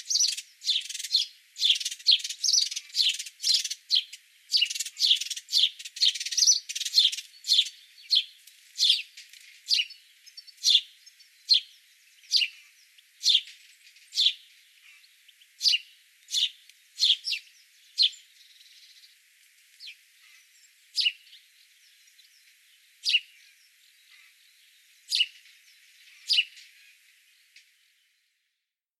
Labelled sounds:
Italian Sparrow (Passer italiae)
- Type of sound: call
- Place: Corte, Haute-Corse, Corse, France
- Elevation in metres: 460
- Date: 2015-05-08 07:30